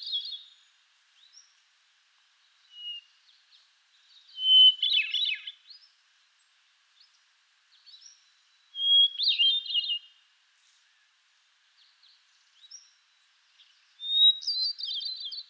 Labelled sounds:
Hermit Thrush (Catharus guttatus)
- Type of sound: song